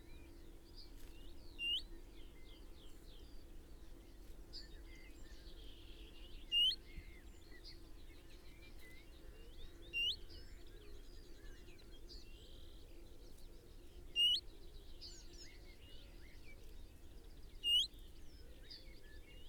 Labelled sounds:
Willow Warbler (Phylloscopus trochilus)
- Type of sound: call